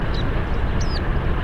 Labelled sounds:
Red-throated Pipit (Anthus cervinus)
- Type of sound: flight call
- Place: LA MISION, Ensenada, Baja California, Mexico
- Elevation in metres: 0
- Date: 2016-10-24 11:30